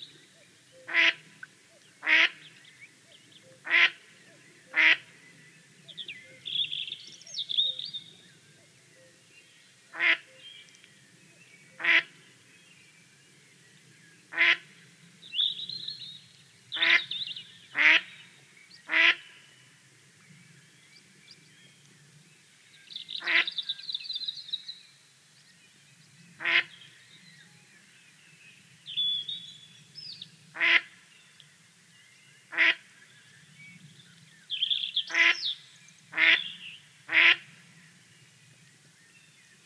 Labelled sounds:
Mallard (Anas platyrhynchos)
- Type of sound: call